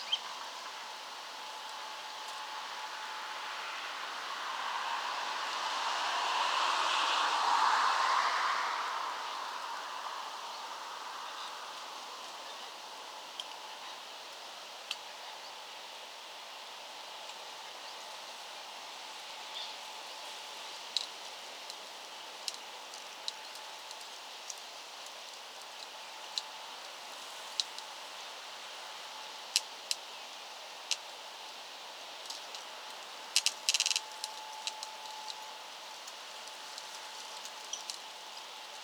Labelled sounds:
Willow Warbler (Phylloscopus trochilus)
- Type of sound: song